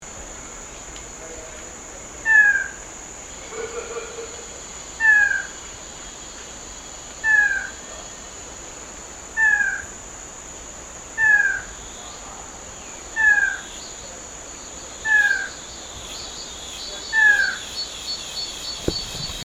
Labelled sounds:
Plain-winged Antshrike (Thamnophilus schistaceus)
- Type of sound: call
- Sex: male
- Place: Cristalino Jungle Lodge, Alta Floresta, Mato Grosso, Brazil
- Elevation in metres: 260
- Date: 2018-08-08 11:30
- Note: About 30ft away in understory of terra firme. Low pass filter to remove some background insect noise. Amplified